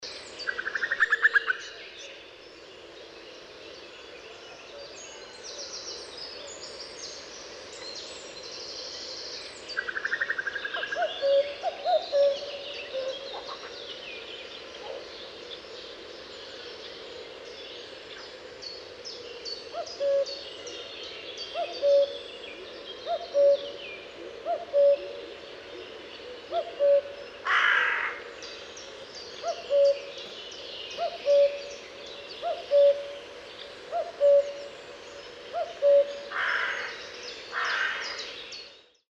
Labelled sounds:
Common Cuckoo (Cuculus canorus)
- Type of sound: call, song
- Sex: female, male
- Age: adult
- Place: Bornem, Antwerpen, Vlaanderen, Belgium
- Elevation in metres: 0
- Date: 2020-05-26 08:00